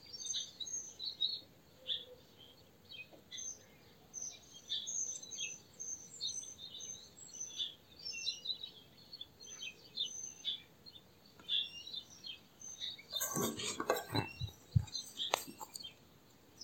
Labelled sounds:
House Sparrow (Passer domesticus)
- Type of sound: call